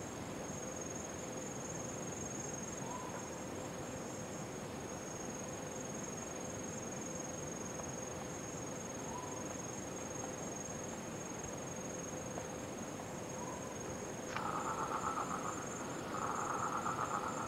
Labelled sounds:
Pepper Treefrog (Trachycephalus typhonius)